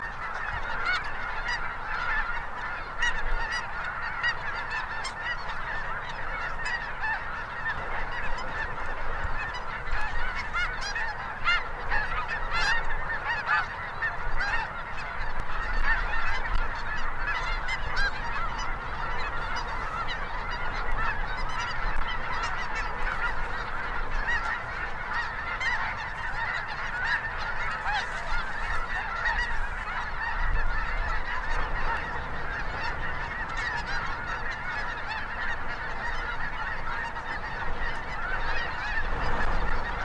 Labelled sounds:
Snow Goose (Anser caerulescens)
- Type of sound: call
- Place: Salton Sea, CA, United States
- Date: 2007-02-13 16:00
- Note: ID certainty 100%. (Archiv. tape 500 side A track 22 seq. A)